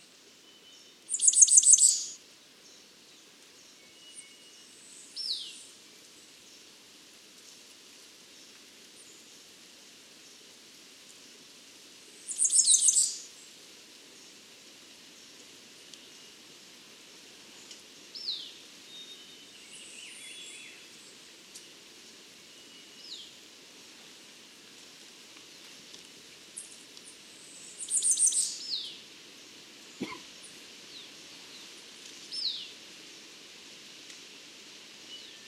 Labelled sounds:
Peg-billed Finch (Acanthidops bairdi)
- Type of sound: song